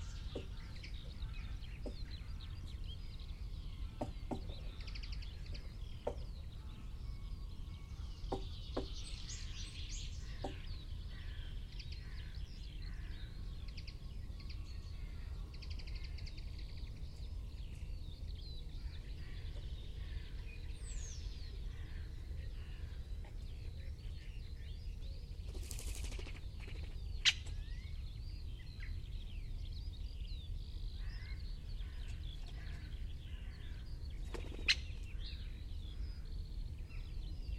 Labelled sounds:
Great Spotted Woodpecker (Dendrocopos major)
- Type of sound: call